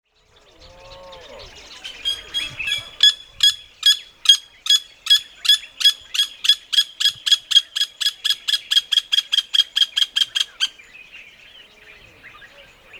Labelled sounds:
Nubian Woodpecker (Campethera nubica)
- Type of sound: call
- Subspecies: nubica
- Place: Samia Hills south, Busia County, Kenya
- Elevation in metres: 1300
- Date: 2020-03-03 10:00